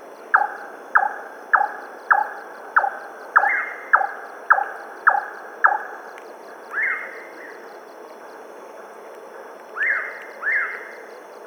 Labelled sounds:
Large-tailed Nightjar (Caprimulgus macrurus)
- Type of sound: song